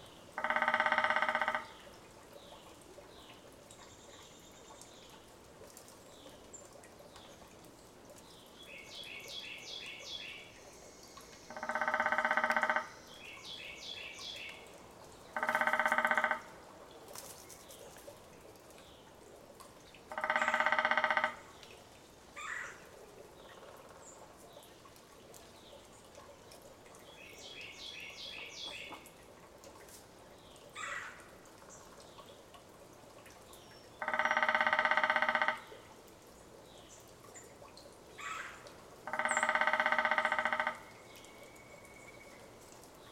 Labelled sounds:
Red-bellied Woodpecker (Melanerpes carolinus)